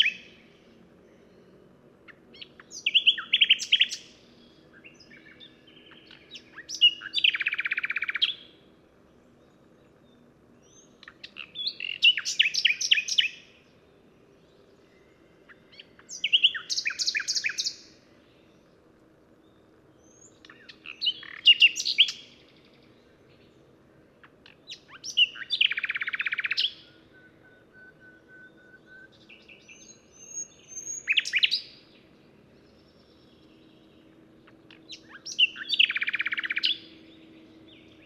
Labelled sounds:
Common Nightingale (Luscinia megarhynchos)
- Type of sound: song